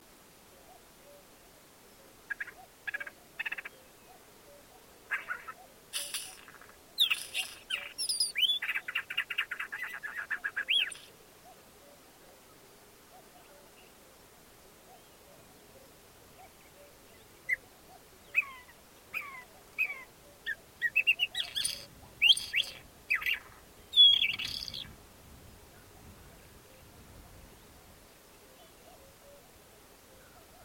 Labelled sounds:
Isabelline Wheatear (Oenanthe isabellina)
- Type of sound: imitation, song
- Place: Erdene, Töv, Mongolia
- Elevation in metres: 1600
- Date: 2017-06-01 08:00